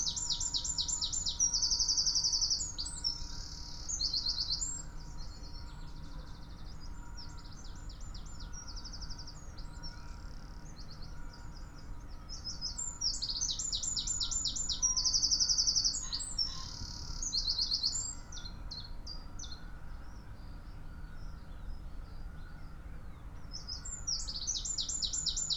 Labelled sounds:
Eurasian Wren (Troglodytes troglodytes)
- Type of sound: song